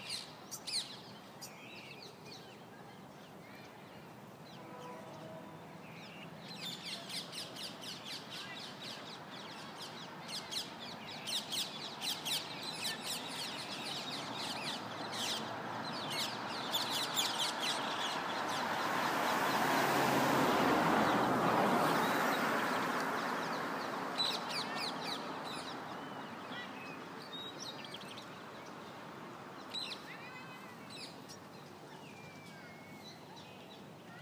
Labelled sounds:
Rose-ringed Parakeet (Psittacula krameri)
- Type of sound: call